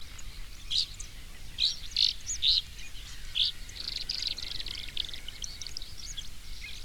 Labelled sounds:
White-rumped Swallow (Tachycineta leucorrhoa)
- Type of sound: call
- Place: Mostardas area, Rio Grande do Sul, Brazil
- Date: 2005-08-03 08:00
- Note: ID certainty 100%. (Archiv. tape 379 side B track 21 seq. B)